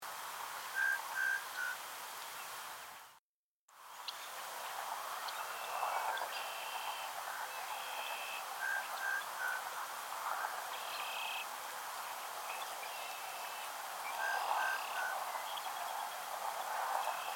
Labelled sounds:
Red-winged Blackbird (Agelaius phoeniceus)
- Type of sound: song
- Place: Dordt College Prairie, Sioux, Iowa, United States
- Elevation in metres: 440
- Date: 2013-04-02 18:00
- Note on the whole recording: Slightly buzzy, descending three-note song/call from the middle of a small restored prairie bordering residential and agricultural land, with some patches of Typha along a small stream. Initially uploaded as a mystery recording. Later confirmed to be a Red-winged Blackbird (see XC130696)